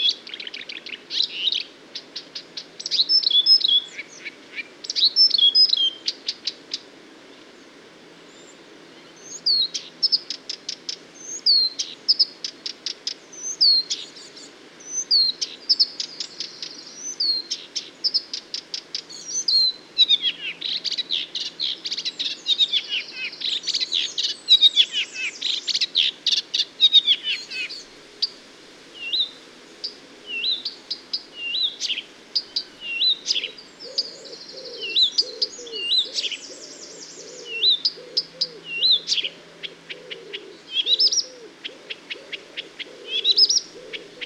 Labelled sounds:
Blyth's Reed Warbler (Acrocephalus dumetorum)
- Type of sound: song